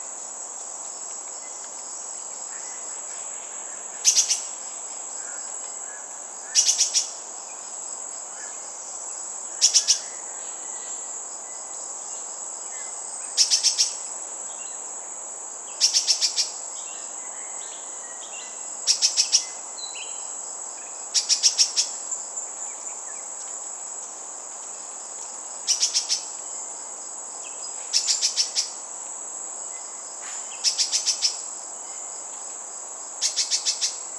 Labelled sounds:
Little Spiderhunter (Arachnothera longirostra)
- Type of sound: call